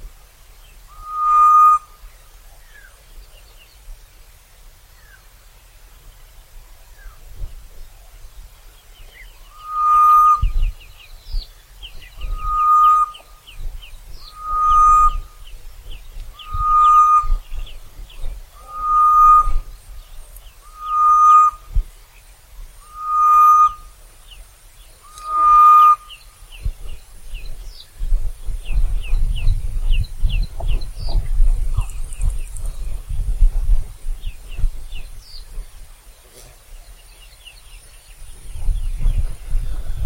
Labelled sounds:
Grey-headed Bushshrike (Malaconotus blanchoti)
- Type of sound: call